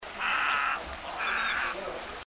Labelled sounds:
Great Egret (Ardea alba)
- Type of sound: call
- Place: Kaziranga National Park, Sohola Beel, Assam, India
- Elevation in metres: 70
- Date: 2012-11-25 08:30